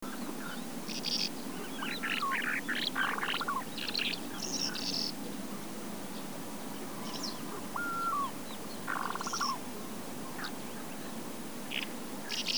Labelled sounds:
Black-bellied Sandgrouse (Pterocles orientalis)
- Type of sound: flight call
- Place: Tajo - Salor (near Hinojal), Cáceres, Extremadura, Spain
- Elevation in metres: 380
- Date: 1995-07-03